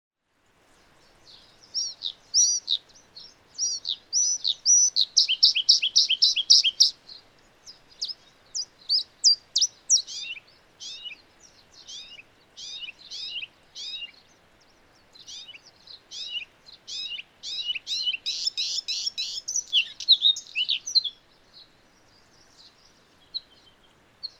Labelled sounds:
Bluethroat (Luscinia svecica)